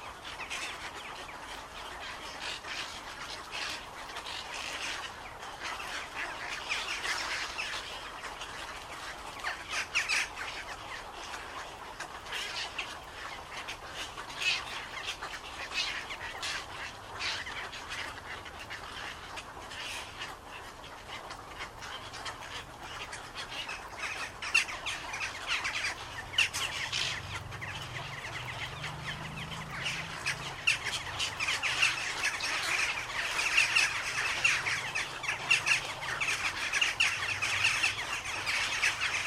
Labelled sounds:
Western Cattle Egret (Bubulcus ibis)
- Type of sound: call